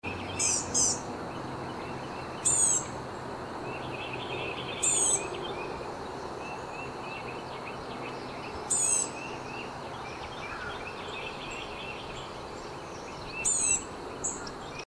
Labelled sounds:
Blue-grey Gnatcatcher (Polioptila caerulea)
- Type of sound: call
- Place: Sugarbush Dr, Holiday, Pasco, Florida, United States
- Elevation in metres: 0
- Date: 2013-04-06 07:00
- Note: Unseen bird in the early morning calling from woodland next to the road